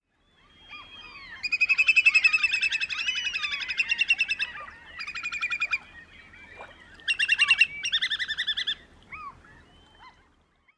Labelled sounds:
Eurasian Whimbrel (Numenius phaeopus)
- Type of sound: flight call
- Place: Lövöbådan, Västerbottens län, Sweden
- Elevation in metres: 0
- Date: 2020-05-08 06:00